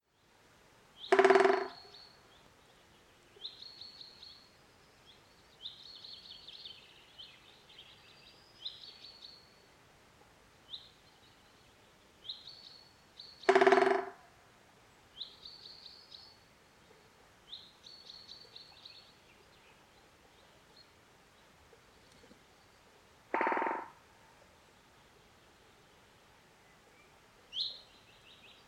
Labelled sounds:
Great Spotted Woodpecker (Dendrocopos major)
- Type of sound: drumming
- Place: Älgnäs, Skellefteå Municipality, Västerbottens län, Sweden
- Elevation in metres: 20
- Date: 2020-05-13 17:00